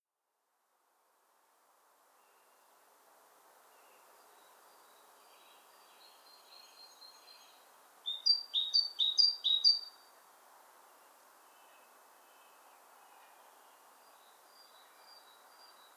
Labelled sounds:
Great Tit (Parus major)
- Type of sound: song
- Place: Arnhem, Arnhem, Gelderland, Netherlands
- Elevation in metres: 10
- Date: 2018-03-05 06:52